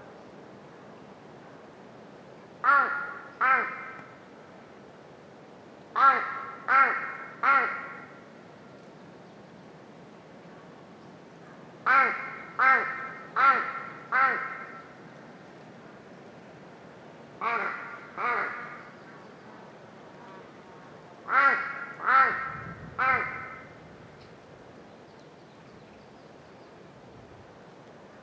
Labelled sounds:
Large-billed Crow (Corvus macrorhynchos)
- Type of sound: call